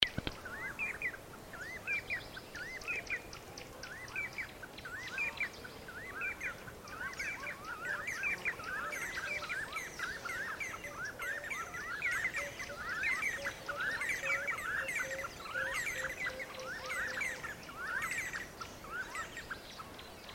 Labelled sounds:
D'Arnaud's Barbet (Trachyphonus darnaudii)
- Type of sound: song
- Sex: female, male
- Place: Ol Pajeta Conservancy, Laikipia, Kenya
- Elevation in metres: 1800
- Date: 2015-05-03 07:30